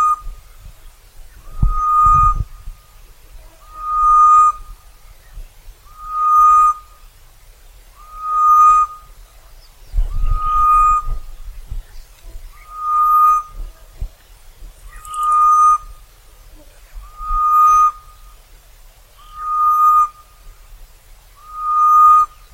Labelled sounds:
Grey-headed Bushshrike (Malaconotus blanchoti)
- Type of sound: call